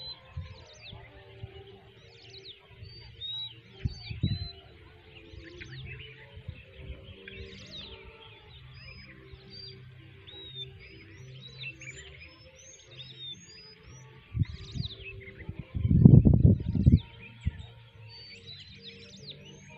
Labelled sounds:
Southern Citril (Crithagra hyposticta)